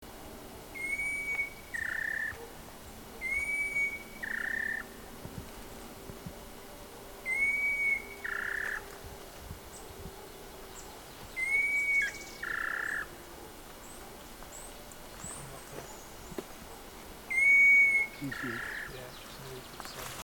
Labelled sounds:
Muisca Antpitta (Grallaria rufula)
- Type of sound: song
- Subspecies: rufula
- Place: Serra Guadalupe above Bogota, Colombia
- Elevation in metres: 3150
- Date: 2010-01-19 09:30
- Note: in dense bamboo